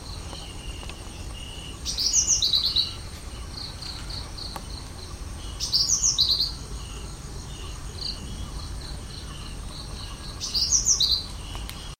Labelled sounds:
Loten's Sunbird (Cinnyris lotenius)
- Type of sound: call
- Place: Manipal, India
- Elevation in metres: 80
- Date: 2012-10-11 07:45